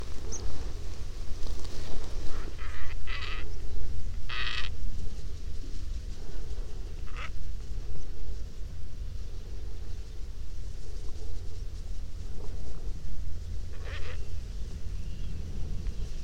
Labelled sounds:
Glossy Ibis (Plegadis falcinellus)
- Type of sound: call
- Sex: male
- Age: adult
- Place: Carne, Wexford, County Wexford, Ireland
- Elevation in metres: 0
- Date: 2022-09-18 17:00
- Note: Male on size. 3 present. Observed